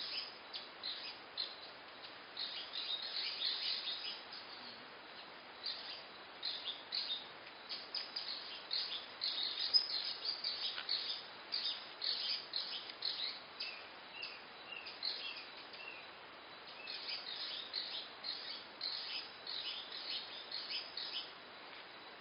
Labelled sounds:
Crested Ant Tanager (Habia cristata)
- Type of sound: flight call